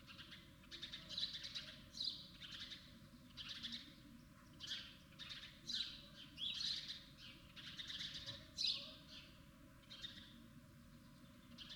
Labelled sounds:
House Sparrow (Passer domesticus)